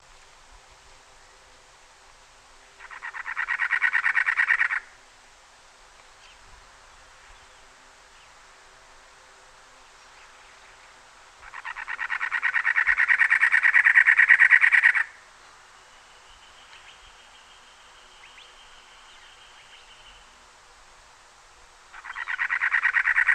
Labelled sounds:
Cactus Wren (Campylorhynchus brunneicapillus)
- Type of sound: song
- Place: Saguaro National Park, AZ, United States
- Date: 2007-02-19 09:05
- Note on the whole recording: ID certainty 100%. (Archiv. tape 500 side A track 434 seq. A)